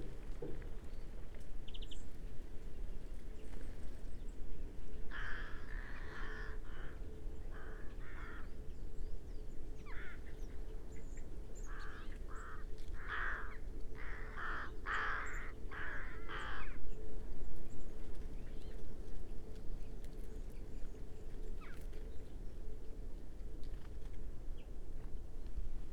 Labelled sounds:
Rook (Corvus frugilegus)